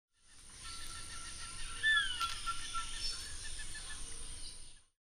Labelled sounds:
Buff-spotted Woodpecker (Pardipicus nivosus)
- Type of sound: call
- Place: Atewa Range, Sagyimase, Ghana
- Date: 2022-03-11 09:30